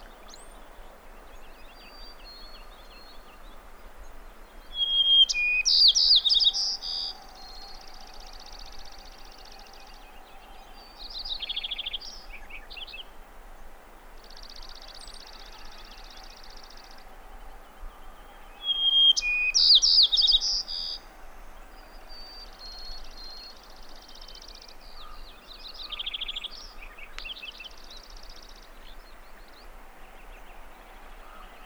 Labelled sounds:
White-crowned Sparrow (Zonotrichia leucophrys)
- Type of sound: song